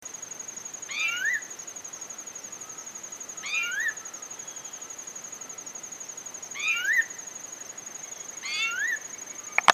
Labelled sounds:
Rufous-bellied Thrush (Turdus rufiventris)
- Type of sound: alarm call
- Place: Porto Estrela, Mato Grosso, Brazil
- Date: 2017-08-31 18:00